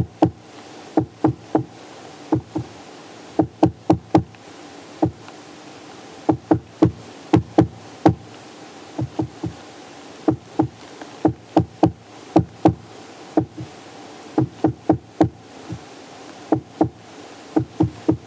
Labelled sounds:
Black Woodpecker (Dryocopus martius)
- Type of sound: drumming